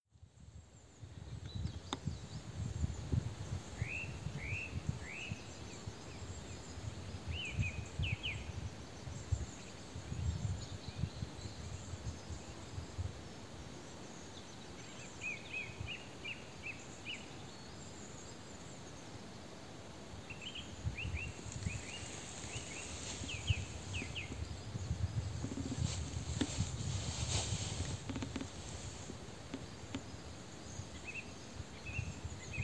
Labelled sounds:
Song Thrush (Turdus philomelos)
- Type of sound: song
- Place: Soto del Real - Reserva de la biosfera Cuencas altas de los ríos Manzanares, Lozoya y Guadarrama, Spain
- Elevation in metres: 1000
- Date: 2020-03-07 17:30